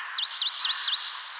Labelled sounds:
Dusky Warbler (Phylloscopus fuscatus)
- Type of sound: song
- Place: Baikal Ringing Station, Tankhoy, Irkutsk, Russian Federation
- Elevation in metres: 440
- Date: 2018-06-09 08:52